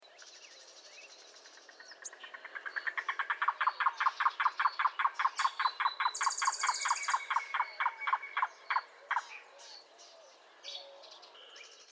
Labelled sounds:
Yellow-billed Cuckoo (Coccyzus americanus)
- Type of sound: call
- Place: Parque La Colorada, Álamos, Sonora, Mexico
- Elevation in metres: 400
- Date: 2019-07-26 07:03